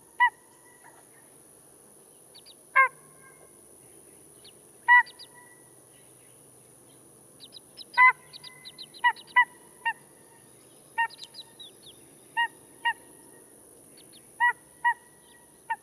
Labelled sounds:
Pied-billed Grebe (Podilymbus podiceps)